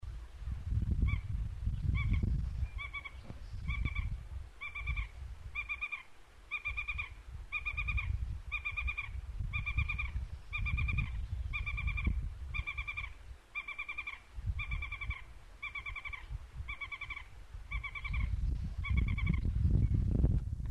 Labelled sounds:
Unicolored Tapaculo (Scytalopus unicolor)
- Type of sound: call, song
- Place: above Yanasana village, Maranon Valley, Peru
- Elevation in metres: 2875
- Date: 2006-06-26 09:00
- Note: ID confirmed by Niels Krabbe